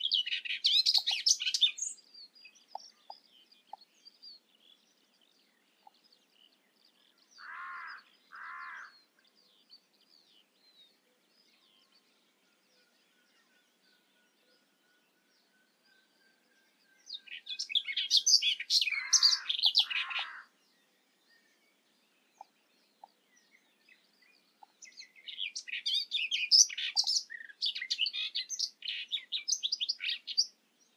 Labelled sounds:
Common Whitethroat (Curruca communis)
- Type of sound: song